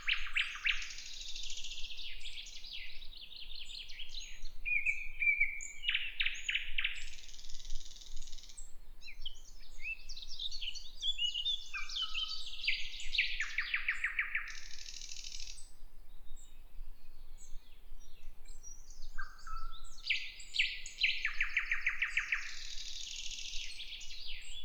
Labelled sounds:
Thrush Nightingale (Luscinia luscinia)
- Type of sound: song